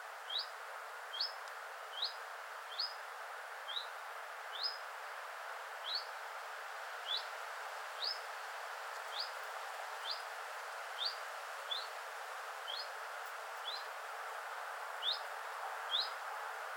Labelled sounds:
Common Chiffchaff (Phylloscopus collybita)
- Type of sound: call